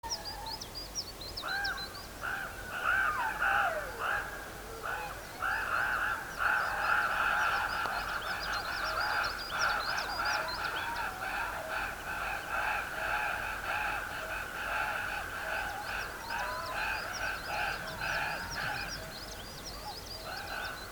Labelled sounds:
Northern Raven (Corvus corax)
- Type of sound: begging call
- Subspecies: kamtschaticus
- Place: Khonuu, Momskiy Natsional'nyy Ulus, Respublika Sakha (Yakutiya), Russian Federation
- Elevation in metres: 200
- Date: 2021-06-07 07:00